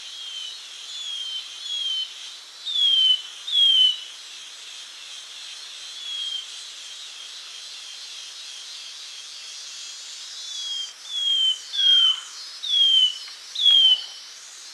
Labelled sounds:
Alagoas Antwren (Myrmotherula snowi)